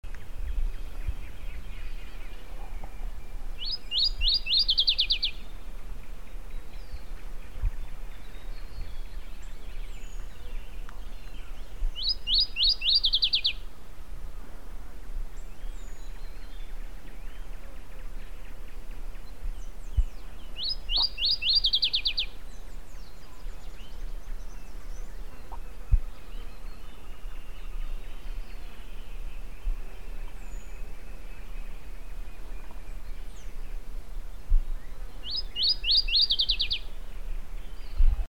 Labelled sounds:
Black-lored Yellowthroat (Geothlypis auricularis)
- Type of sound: song
- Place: trail to Corral Grande, ZR Laquipampa, Ferrenafe, Lambayeque, Peru
- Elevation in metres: 1200
- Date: 2006-02-20 8:43